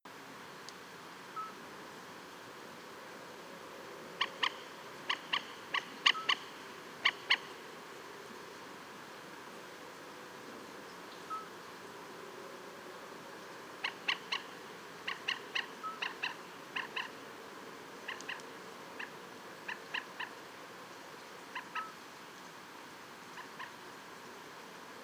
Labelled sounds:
Common Moorhen (Gallinula chloropus)
- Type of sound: nocturnal flight call
- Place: Théville, Manche, Normandie, France
- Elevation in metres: 70
- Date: 2020-04-11 23:30